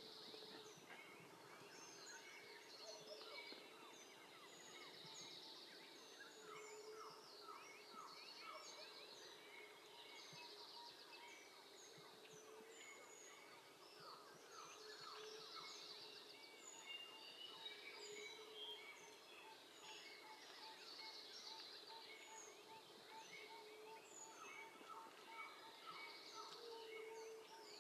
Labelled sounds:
Mountain Trogon (Trogon mexicanus)
- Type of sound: song